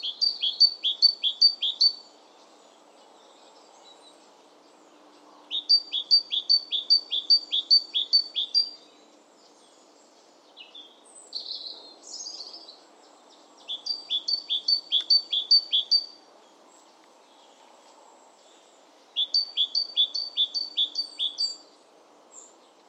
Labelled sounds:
Great Tit (Parus major)
- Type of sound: song